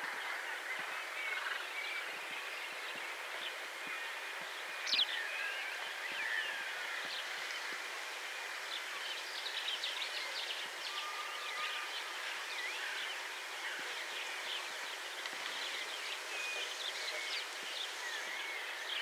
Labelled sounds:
Tawny Pipit (Anthus campestris)
- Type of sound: flight call